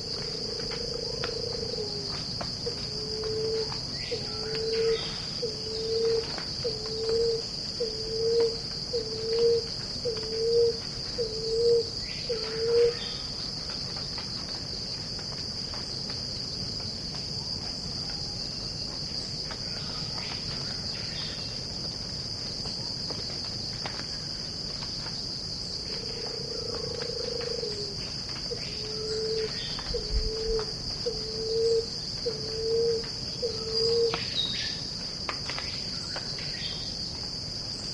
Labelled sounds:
Pacific Emerald Dove (Chalcophaps longirostris)
- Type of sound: song